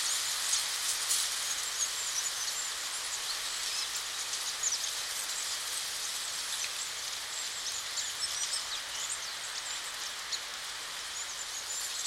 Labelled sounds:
Goldcrest (Regulus regulus)
- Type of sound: subsong